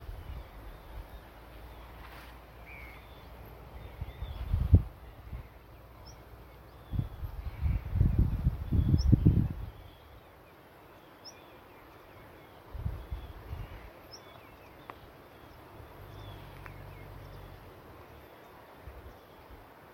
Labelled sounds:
Black Redstart (Phoenicurus ochruros)
- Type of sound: aberrant, call
- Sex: male
- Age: juvenile
- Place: Ottenby Fågelstation, Mörbylånga Municipality, Kalmar län, Sweden
- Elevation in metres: 0
- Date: 2020-09-16 12:00
- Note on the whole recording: 1cy male hybrid Black redstart x common redstart. Ringed at Ottenby Bird Observatory. Performing ochruros calls in this recording